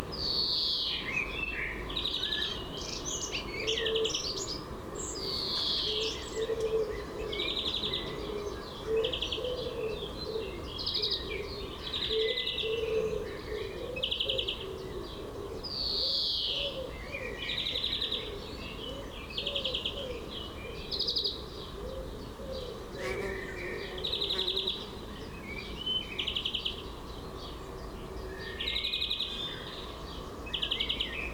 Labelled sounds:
European Greenfinch (Chloris chloris)
- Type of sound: song
- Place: Neu Wulmstorf (Harburg, Niedersachsen), Germany
- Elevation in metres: 10
- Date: 2020-06-16 05:50